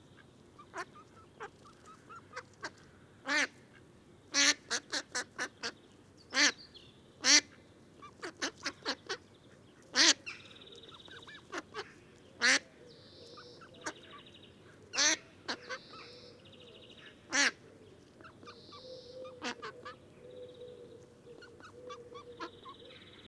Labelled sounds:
Mallard (Anas platyrhynchos)
- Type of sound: call